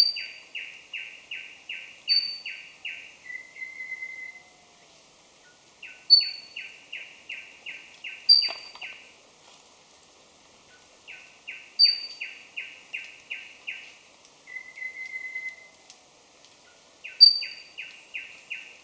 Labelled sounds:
Sakhalin Leaf Warbler (Phylloscopus borealoides)
- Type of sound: call